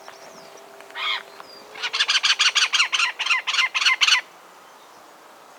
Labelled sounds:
Great Spotted Cuckoo (Clamator glandarius)
- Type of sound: call
- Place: Boujan-sur-Libron, Hérault, Occitanie, France
- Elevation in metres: 60
- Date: 2022-05-14 11:30
- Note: First summer (2CY) Sennheiser ME66 + Olympus LS-12